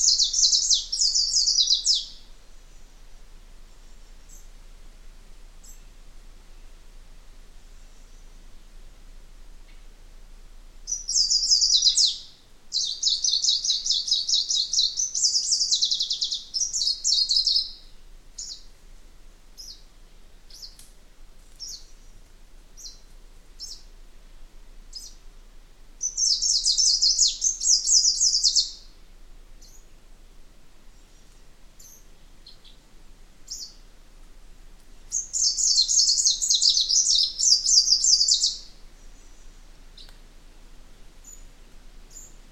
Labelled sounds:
Greenish Warbler (Phylloscopus trochiloides)
- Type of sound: song